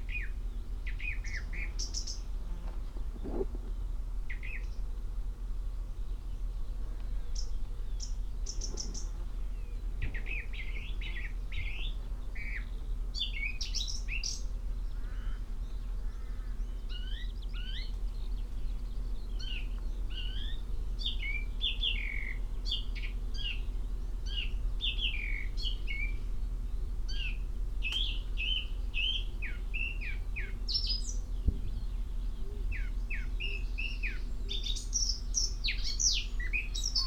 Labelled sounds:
Eurasian Blackcap (Sylvia atricapilla)
- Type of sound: song